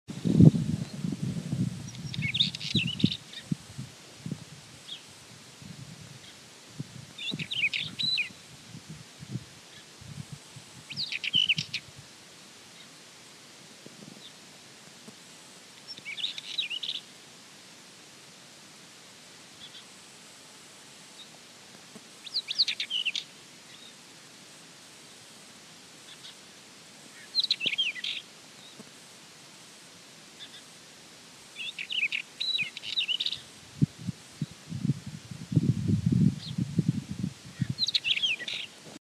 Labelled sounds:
Finsch's Wheatear (Oenanthe finschii)
- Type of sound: call, song
- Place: Eastern Province, Saudi Arabia
- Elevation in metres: 460
- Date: 2016-01-30 11:30